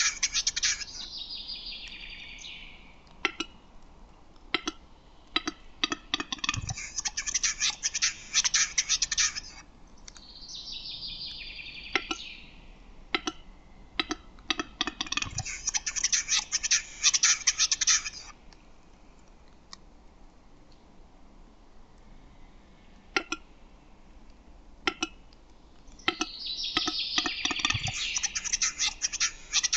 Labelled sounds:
Western Capercaillie (Tetrao urogallus)